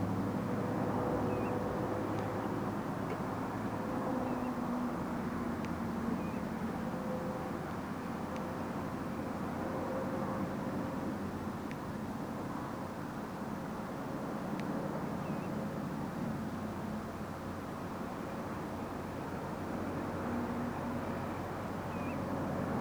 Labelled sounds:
Common Ringed Plover (Charadrius hiaticula)
- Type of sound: nocturnal flight call
- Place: Site de suivi de la migration des rapaces du défilé de l'Écluse (near Chevrier), Haute-Savoie, Auvergne-Rhône-Alpes, France
- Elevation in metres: 420
- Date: 2023-09-02 03:56